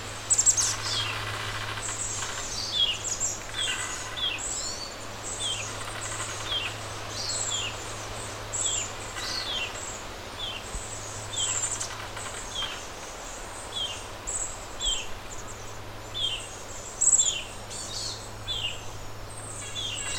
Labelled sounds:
Purple Finch (Haemorhous purpureus)
- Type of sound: call